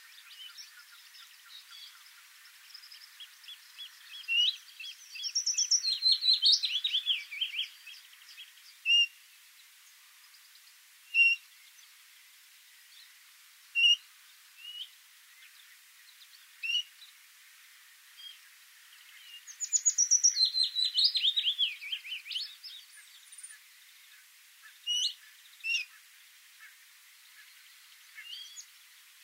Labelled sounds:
Willow Warbler (Phylloscopus trochilus)